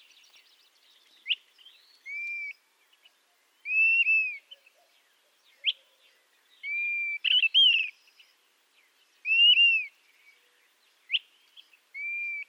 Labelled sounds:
Dusky-capped Flycatcher (Myiarchus tuberculifer)
- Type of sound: dawn song